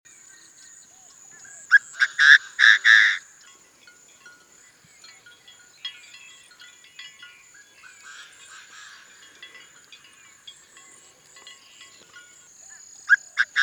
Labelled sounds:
Chinese Francolin (Francolinus pintadeanus)
- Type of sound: song
- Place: Tmat Boey, Preah Vihear Province, Cambodia
- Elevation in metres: 70
- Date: 2012-12-27 17:39